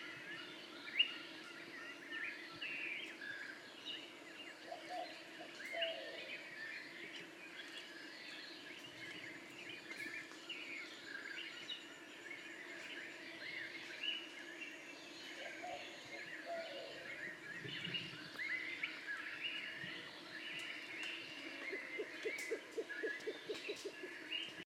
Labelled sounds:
Mottled Owl (Strix virgata)
- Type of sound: call